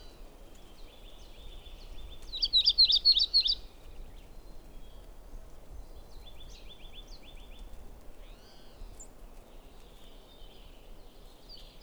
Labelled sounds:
Audubon's Warbler (Setophaga auduboni)
- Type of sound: song
- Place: Cibola National Forest, Capulin picnic area, New Mexico, United States
- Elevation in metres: 2700
- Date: 2023-05-04 10:00